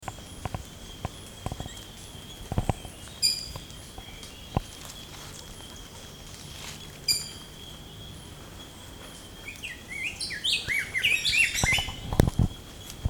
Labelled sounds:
Golden Grosbeak (Pheucticus chrysogaster)
- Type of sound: call, song
- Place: Los Salias, Miranda, Venezuela
- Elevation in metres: 1700
- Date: 2011-05-18 09:00
- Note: Bird observed very near. In the border of cloud forest